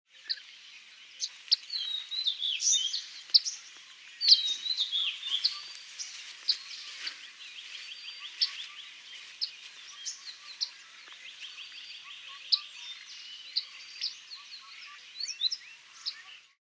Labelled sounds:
White-bellied Minivet (Pericrocotus erythropygius)
- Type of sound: call
- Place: Mysore-Ooty Rooad, The Nilgiris County, Tamil Nadu, India
- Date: 2017-04-19 8:15